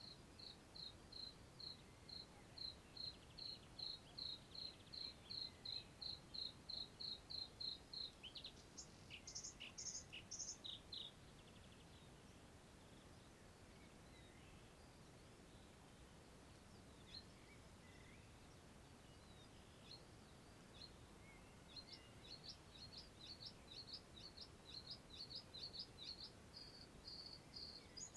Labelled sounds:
Bluethroat (Luscinia svecica)
- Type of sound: song